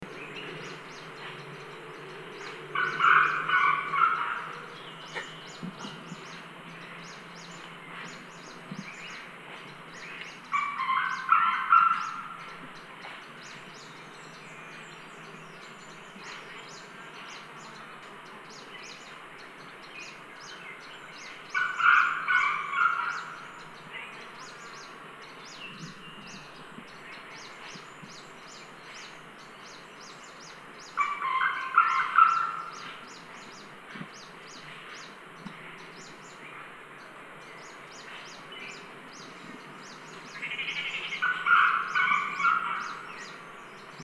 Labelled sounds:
Grey Junglefowl (Gallus sonneratii)
- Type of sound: call
- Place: Bhagawan Mahaveer WLS, Molem, South Goa, Goa, India
- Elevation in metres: 160
- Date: 2014-12-21 12:30